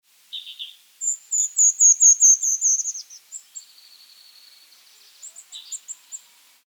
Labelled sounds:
Stripe-throated Jery (Neomixis striatigula)
- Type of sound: song
- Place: Andasibe, Perinet, Toamasina, Madagascar
- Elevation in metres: 950
- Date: 2019-08-27